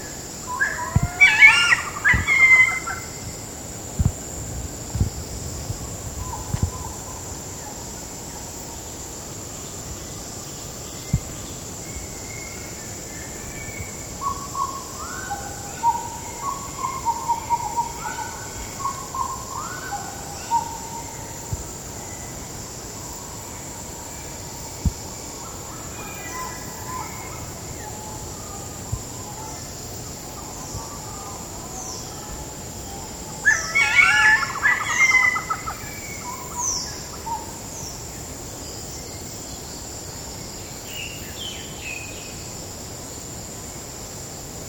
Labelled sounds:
Biak Scrubfowl (Megapodius geelvinkianus)
- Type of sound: song